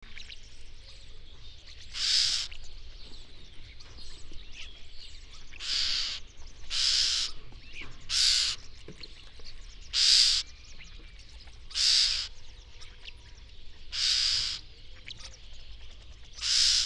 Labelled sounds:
Rosy Starling (Pastor roseus)
- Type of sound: alarm call
- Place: Udabno, Kakheti, Georgia
- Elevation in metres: 800
- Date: 2009-06-03 12:00